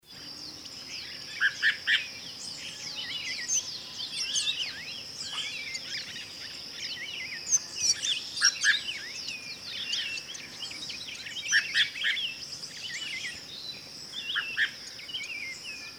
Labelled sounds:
Pale-breasted Thrush (Turdus leucomelas)
- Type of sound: call
- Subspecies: albiventer
- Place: Magdalena: San Lorenzo ridge, Sierra Nevada de Santa Marta, Colombia
- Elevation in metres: 1200
- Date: 2007-02-25 06:10